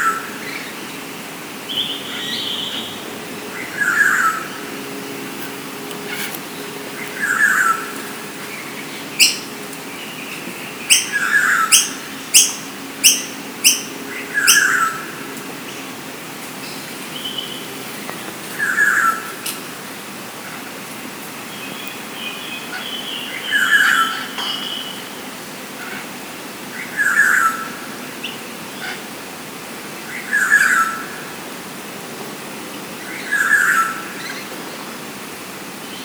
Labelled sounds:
Olive-backed Oriole (Oriolus sagittatus)
- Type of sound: call